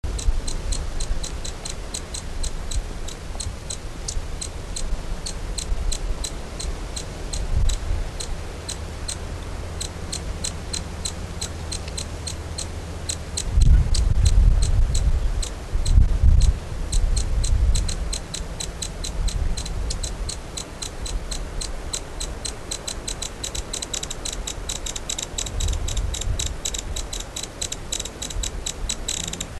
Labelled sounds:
Versicolored Emerald (Chrysuronia versicolor)
- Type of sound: call
- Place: Aguará Ñu, Canindeyú, Paraguay
- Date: 1997-08-13